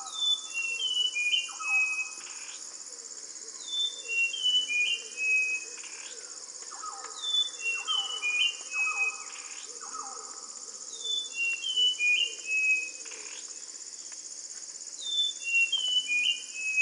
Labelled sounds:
Rusty Mouse-warbler (Origma murina)
- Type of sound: song